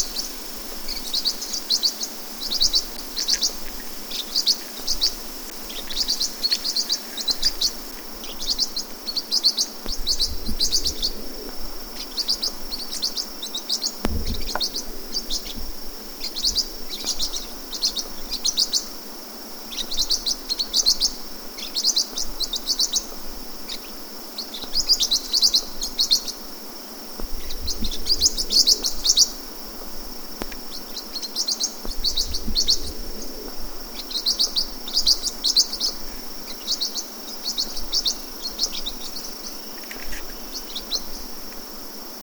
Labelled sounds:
Cobalt-rumped Parrotlet (Forpus xanthopterygius)
- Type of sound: song